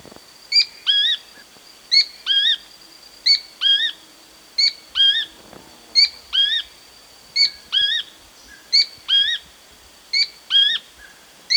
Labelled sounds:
Stripe-breasted Spinetail (Synallaxis cinnamomea)
- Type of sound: song